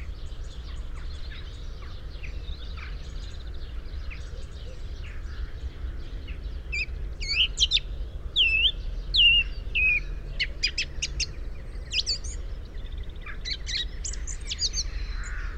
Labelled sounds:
Song Thrush (Turdus philomelos)
- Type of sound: song